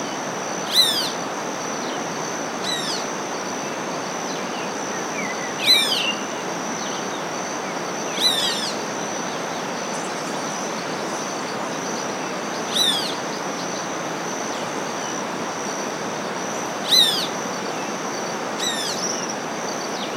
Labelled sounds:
Great Kiskadee (Pitangus sulphuratus)
- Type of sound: call